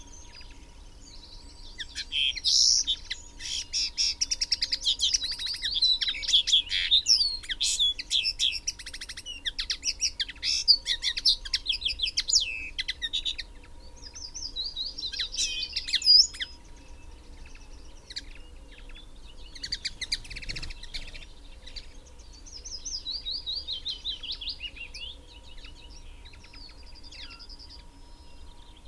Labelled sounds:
Common Linnet (Linaria cannabina)
- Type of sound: song
- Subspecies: cannabina
- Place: Ryedale District (near Weaverthorpe), North Yorkshire, England, United Kingdom
- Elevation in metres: 90
- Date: 2020-05-31 05:11